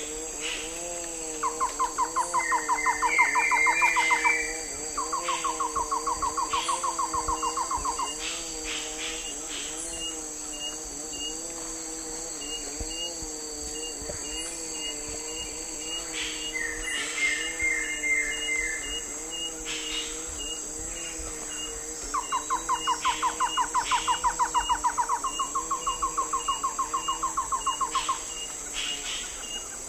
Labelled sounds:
Cocha Antshrike (Thamnophilus praecox)
- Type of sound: song